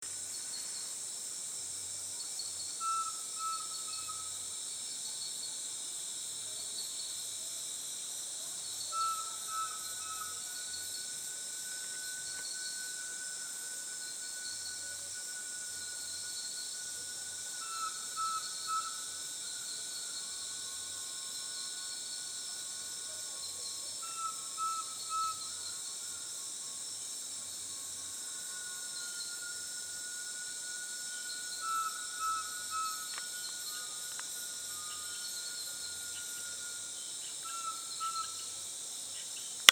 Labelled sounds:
East Brazilian Pygmy Owl (Glaucidium minutissimum)